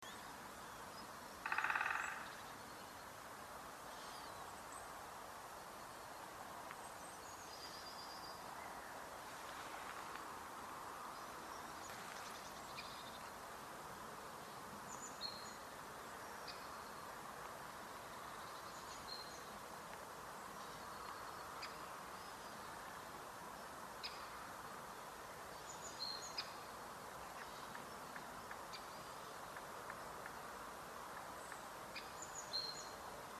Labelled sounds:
Great Spotted Woodpecker (Dendrocopos major)
- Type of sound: call, drumming
- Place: Königstuhl Heidelberg, Germany
- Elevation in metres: 550
- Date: 2019-02-20 09:59